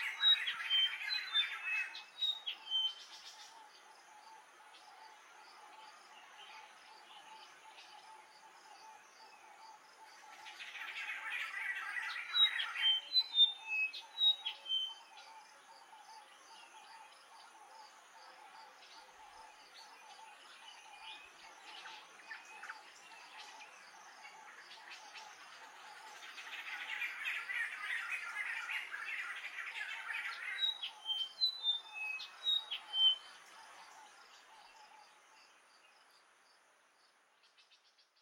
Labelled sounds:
Brown-throated Wattle-eye (Platysteira cyanea)
- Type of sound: song